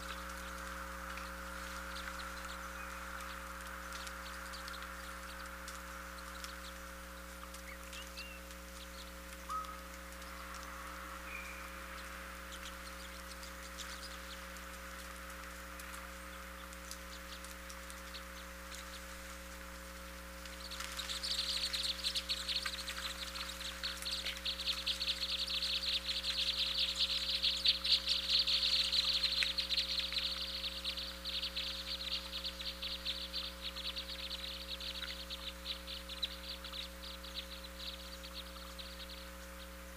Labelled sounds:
Red Crossbill (Loxia curvirostra)